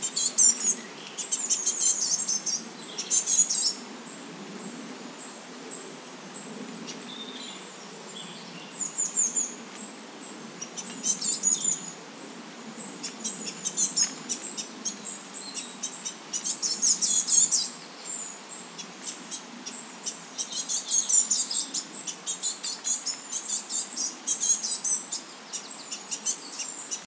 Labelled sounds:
Coal Tit (Periparus ater)